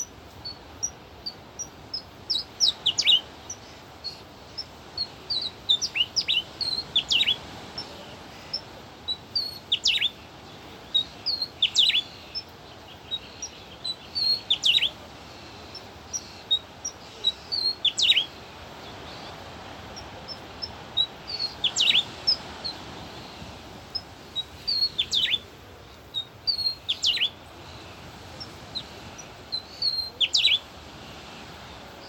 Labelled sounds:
Rufous Bristlebird (Dasyornis broadbenti)